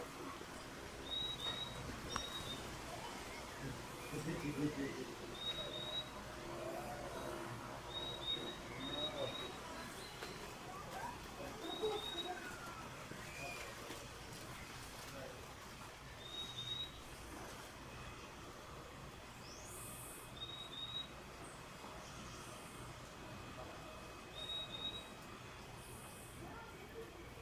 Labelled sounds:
Purple-throated Euphonia (Euphonia chlorotica)
- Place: Aruá - Observação de aves e natureza, Mata de São João, Bahia, Brazil
- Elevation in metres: 40
- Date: 2021-01-16 13:00